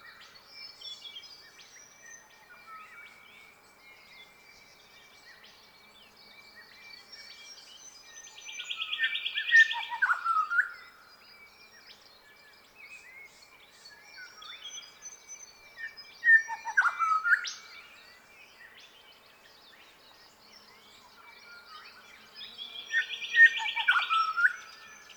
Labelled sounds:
Grey Shrikethrush (Colluricincla harmonica)
- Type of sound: call